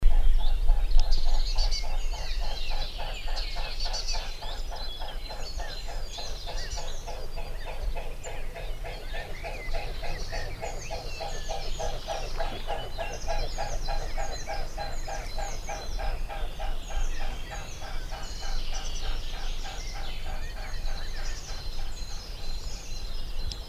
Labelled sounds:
Mute Swan (Cygnus olor)
- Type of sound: Sound of Wings
- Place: Büsingen, Rhyhölzle, Switzerland
- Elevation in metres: 400
- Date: 2014-04-20 07:00